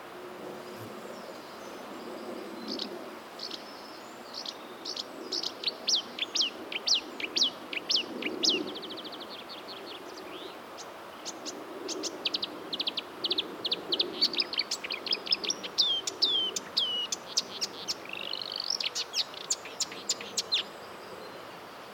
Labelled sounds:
Marsh Warbler (Acrocephalus palustris)
- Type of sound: song